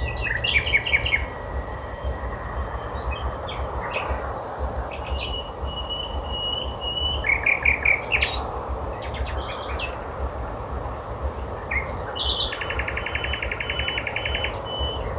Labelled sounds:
Common Nightingale (Luscinia megarhynchos)
- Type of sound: song